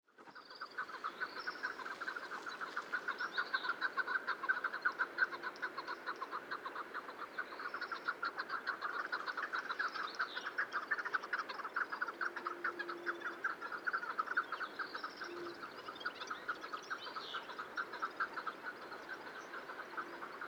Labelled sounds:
Chukar Partridge (Alectoris chukar)
- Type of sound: song
- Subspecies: kurdestanica
- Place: Parvar, Mahdishahr, Mazandaran Province, Iran
- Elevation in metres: 1900
- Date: 2017-04-19 17:56